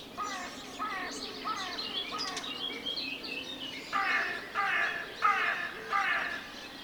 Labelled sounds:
Hooded Crow (Corvus cornix)
- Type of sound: call
- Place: Gedser, Danmarksgade, Denmark
- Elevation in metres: 8
- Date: 2017-05-21 05:59